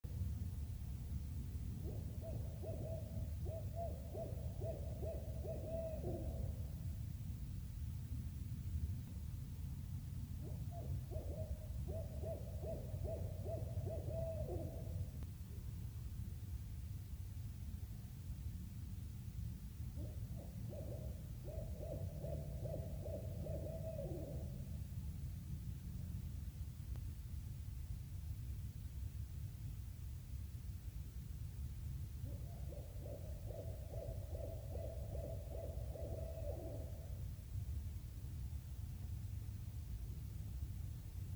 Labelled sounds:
Barred Owl (Strix varia)
- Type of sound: call
- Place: Wayne Township (near Pleasant Plain), Clermont County, Ohio, United States
- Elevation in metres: 280
- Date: 2018-12-22 18:30
- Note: Audio was edited in the following ways: (1) the space between calls was reduced by trimming (to remove our calls from the recorded audio), and (2) a 5 dB amplification overlay was added to the audio file. Before the owl became vocal, we had visual confirmation of the species under the light provided by the December full moon, in addition to red light flashlights